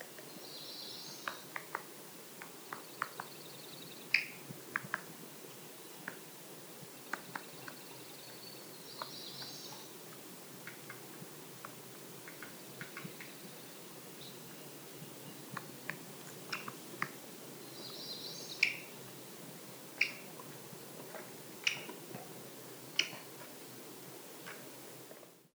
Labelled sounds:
Black-backed Woodpecker (Picoides arcticus)